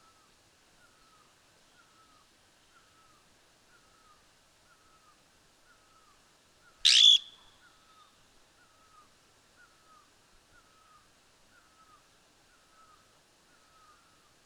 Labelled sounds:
Slaty-headed Parakeet (Psittacula himalayana)
- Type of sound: call